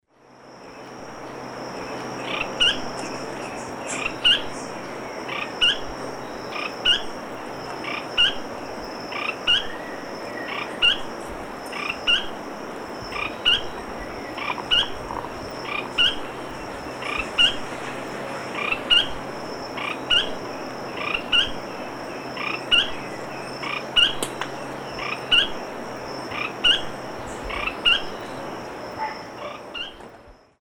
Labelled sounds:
Chestnut-throated Spinetail (Synallaxis cherriei)
- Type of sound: song
- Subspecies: napoensis
- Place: Napo: Tena, Ecuador
- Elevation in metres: 500
- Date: 1998-08-05